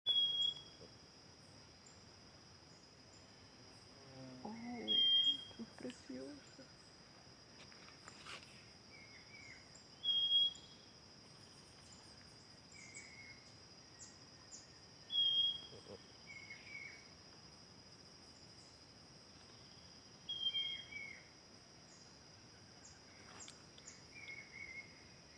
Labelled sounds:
Southern Nightingale-Wren (Microcerculus marginatus)